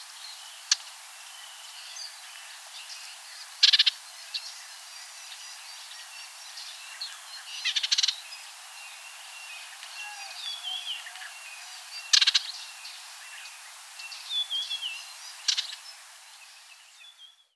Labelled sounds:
Marshall's Iora (Aegithina nigrolutea)
- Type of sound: song